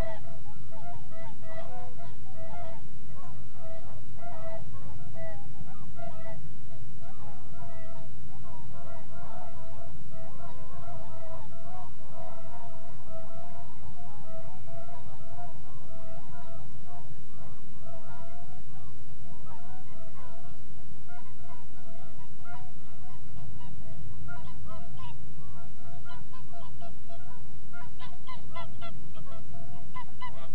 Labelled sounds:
Whooper Swan (Cygnus cygnus)
- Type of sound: flight call